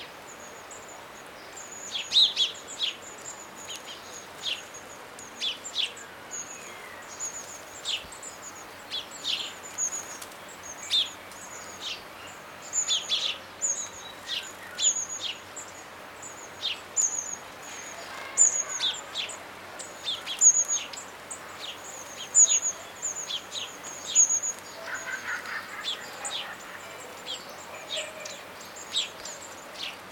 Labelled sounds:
Long-tailed Tit (Aegithalos caudatus)
- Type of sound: call
- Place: Algajola, Haute-Corse, Corse, France
- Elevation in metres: 20
- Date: 2021-07-17 13:20
- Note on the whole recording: calls of a foraging flock